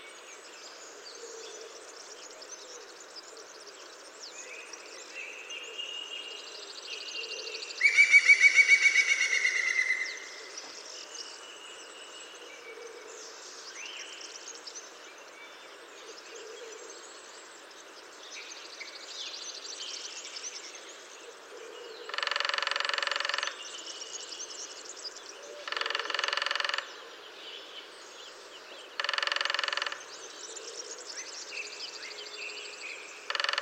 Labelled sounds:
Iberian Green Woodpecker (Picus sharpei)
- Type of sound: song